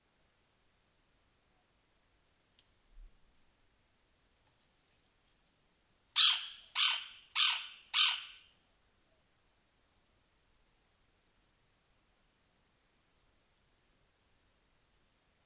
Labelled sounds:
Australian Owlet-nightjar (Aegotheles cristatus)
- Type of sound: call
- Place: Deep Creek, Yankalilla, South Australia, Australia
- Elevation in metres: 260
- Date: 2022-01-01 00:30